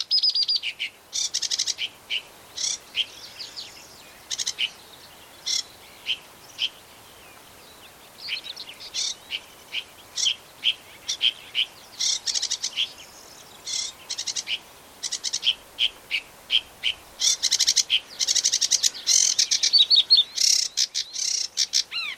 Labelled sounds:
Sedge Warbler (Acrocephalus schoenobaenus)
- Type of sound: song